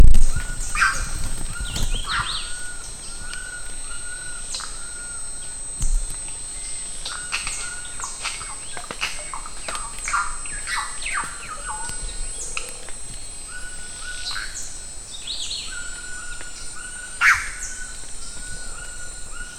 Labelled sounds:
Red-rumped Cacique (Cacicus haemorrhous)
- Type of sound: song
- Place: Los Indios, Pando, BO, Bolivia
- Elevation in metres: 150
- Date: 2005-10-12 08:58
- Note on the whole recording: Habitat: Tall riverine forest. Weather: Clear, humid. Perch height: ?m. Distance to observer: 40m. Id-ed by: Voice. Sex of main vocalizer: ?. Number vocalizing: 1